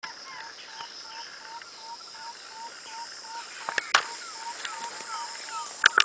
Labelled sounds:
Spotted Bamboowren (Psilorhamphus guttatus)
- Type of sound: song
- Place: Parque do Zizo, Sao Paulo State, Brazil
- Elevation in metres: 630
- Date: 2008-10-13 07:45